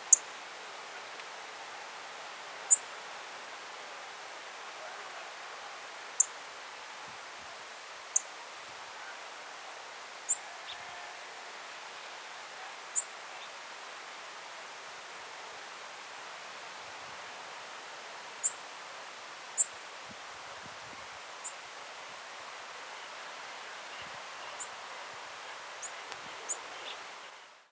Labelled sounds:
Orange-crowned Warbler (Leiothlypis celata)